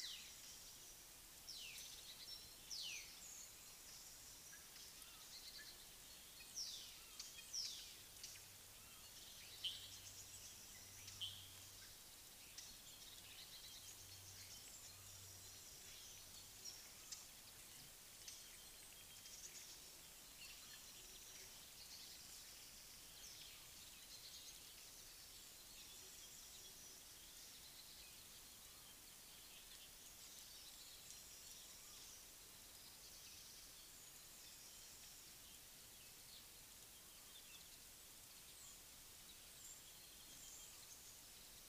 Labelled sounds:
Sardinian Warbler (Curruca melanocephala)
- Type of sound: call